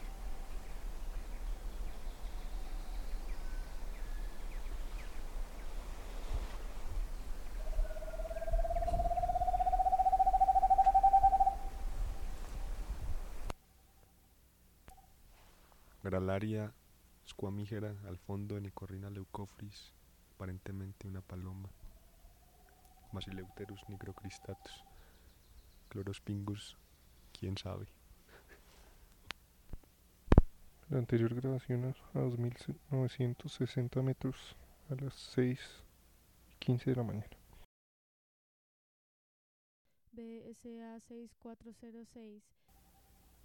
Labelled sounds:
Undulated Antpitta (Grallaria squamigera)